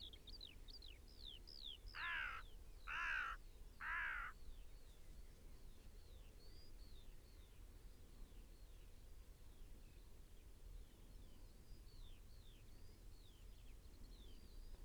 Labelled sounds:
Carrion Crow (Corvus corone)
- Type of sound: call, flight call
- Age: adult
- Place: Ryedale District (near West Lutton), North Yorkshire, England, United Kingdom
- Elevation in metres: 80
- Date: 2022-07-03 06:16